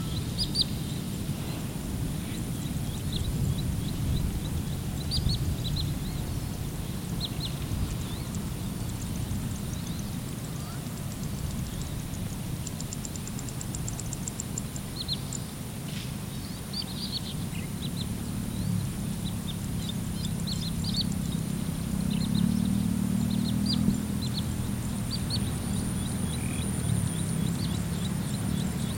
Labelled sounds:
Wood Sandpiper (Tringa glareola)
- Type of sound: call, flight call
- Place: Pantai Trisik, Srandakan, Kabupaten Bantul, Daerah Istimewa Yogyakarta, Indonesia
- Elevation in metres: 0
- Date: 2015-04-05 11:00